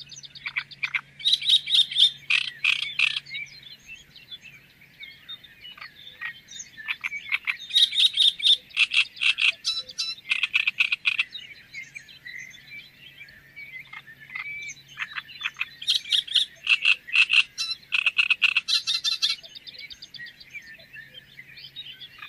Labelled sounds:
Great Reed Warbler (Acrocephalus arundinaceus)
- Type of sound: song